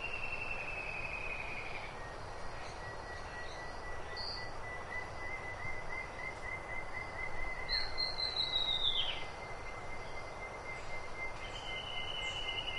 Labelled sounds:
Southern Chestnut-tailed Antbird (Sciaphylax hemimelaena)
- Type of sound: song